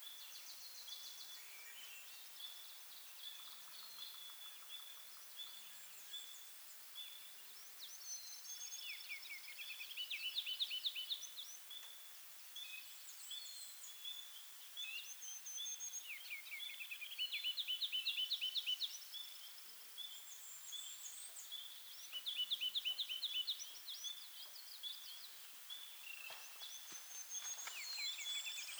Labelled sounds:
Ruby-crowned Kinglet (Corthylio calendula)
- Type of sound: song